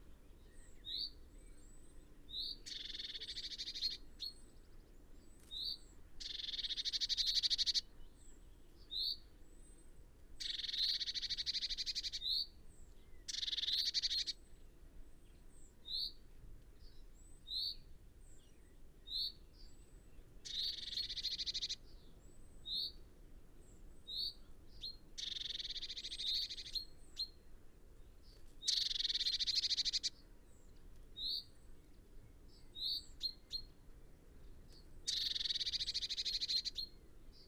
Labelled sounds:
Eurasian Blue Tit (Cyanistes caeruleus)
- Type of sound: call
- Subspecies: obscurus
- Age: adult
- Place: Ryedale District (near West Lutton), North Yorkshire, England, United Kingdom
- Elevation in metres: 90
- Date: 2023-05-04 06:02